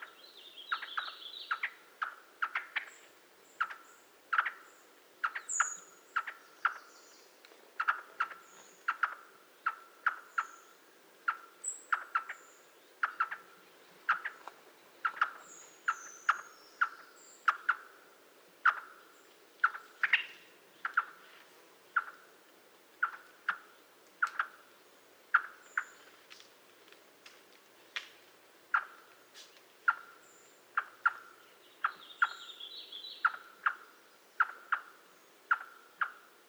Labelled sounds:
Mountain Trogon (Trogon mexicanus)